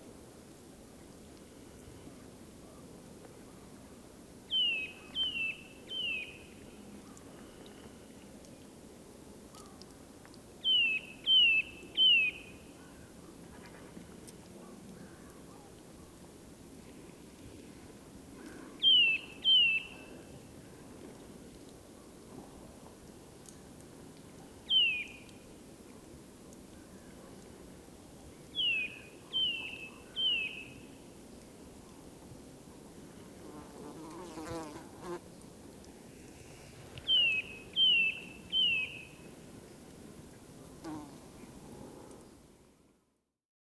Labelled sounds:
Eurasian Nuthatch (Sitta europaea)
- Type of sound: song